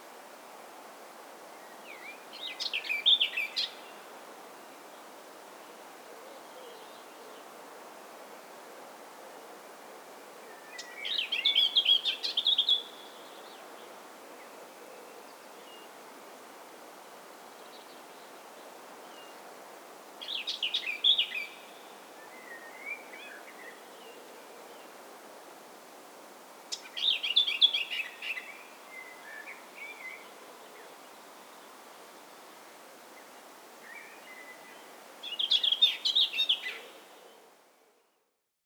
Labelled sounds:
Hume's Whitethroat (Curruca althaea)
- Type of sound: song